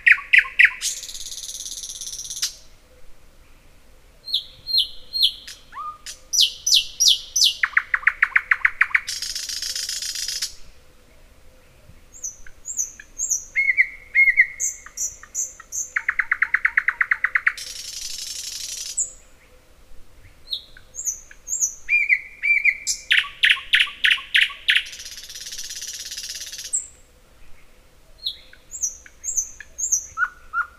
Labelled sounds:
Thrush Nightingale (Luscinia luscinia)
- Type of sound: song